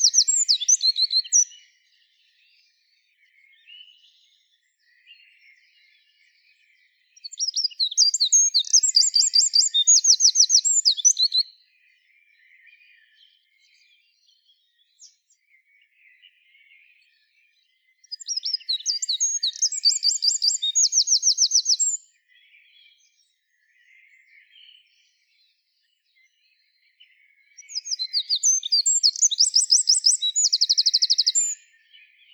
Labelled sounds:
Eurasian Wren (Troglodytes troglodytes)
- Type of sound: song